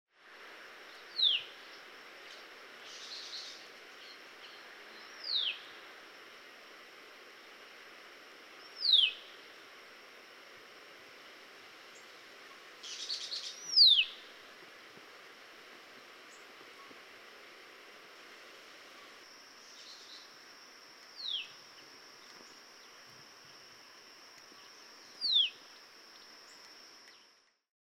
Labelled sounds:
Purple-throated Cuckooshrike (Campephaga quiscalina)
- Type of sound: call
- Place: Kabompo gorge, North-Western province, Zambia
- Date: 2019-09-16 16:45